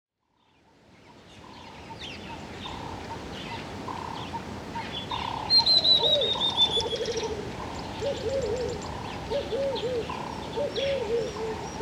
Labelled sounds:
Spectacled Weaver (Ploceus ocularis)
- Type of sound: song
- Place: Northern Tuli Game Reserve, Botswana
- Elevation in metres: 550
- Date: 2023-09-08 16:30